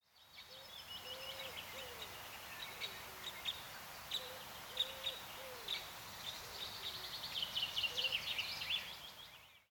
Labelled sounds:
Parrot Crossbill (Loxia pytyopsittacus)
- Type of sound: flight call
- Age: adult
- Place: Örstig, Nyköping Municipality, Södermanland County, Sweden
- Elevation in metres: 0
- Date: 2022-06-06
- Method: in the hand
- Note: Hábitat de bosque de coníferas con retazos de pradera intercalados